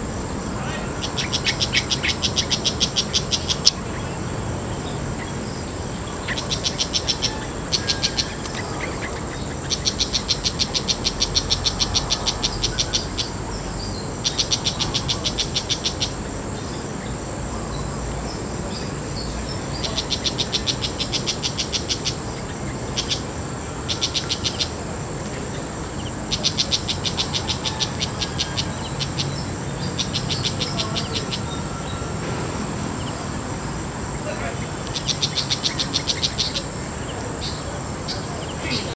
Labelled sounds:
Brown Shrike (Lanius cristatus)
- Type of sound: call